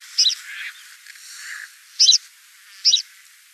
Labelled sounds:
Richard's Pipit (Anthus richardi)
- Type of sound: call
- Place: Buir Nuur Laguna #1, Mongolia
- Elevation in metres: 578
- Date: 2010-08-06 10:00